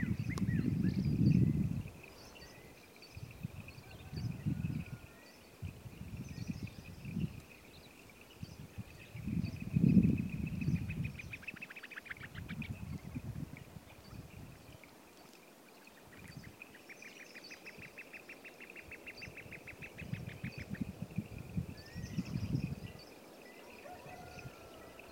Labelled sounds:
Jameson's Snipe (Gallinago jamesoni)